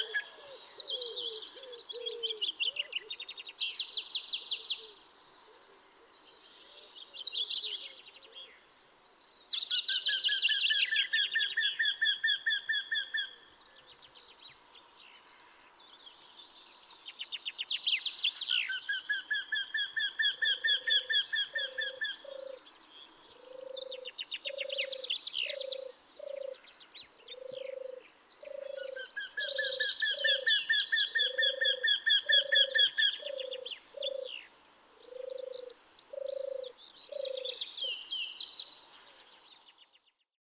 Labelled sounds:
Eurasian Wryneck (Jynx torquilla)
- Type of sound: song